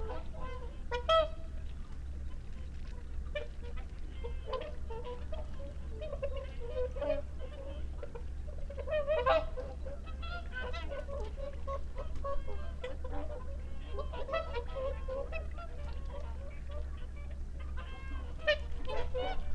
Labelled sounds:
Whooper Swan (Cygnus cygnus)